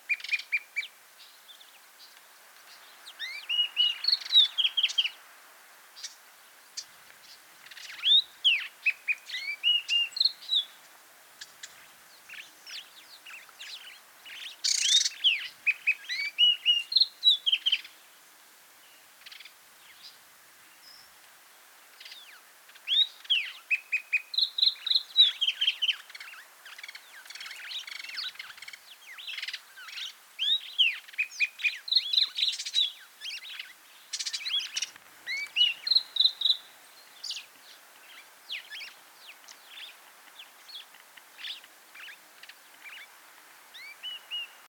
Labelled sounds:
Chestnut-vented Warbler (Curruca subcoerulea)
- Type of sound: song